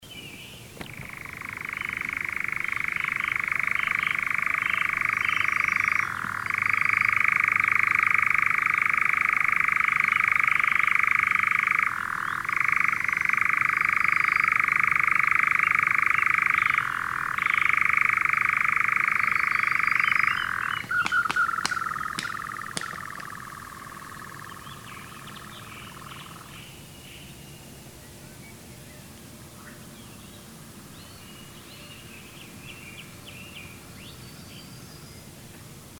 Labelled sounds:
European Nightjar (Caprimulgus europaeus)
- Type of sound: song and wing clap
- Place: La Grande Bougreliére, Pays de la Loire, France
- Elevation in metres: 100
- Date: 2010-07-15 05:38